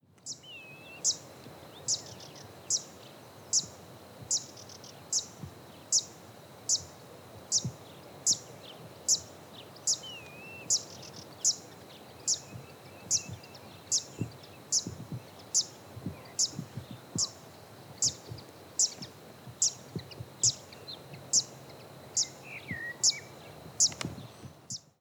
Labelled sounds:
Zitting Cisticola (Cisticola juncidis)
- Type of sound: flight call
- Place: Salinas da Ribeira do Almargem, Tavira, Faro, Portugal
- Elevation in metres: 0
- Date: 2020-05-09 08:37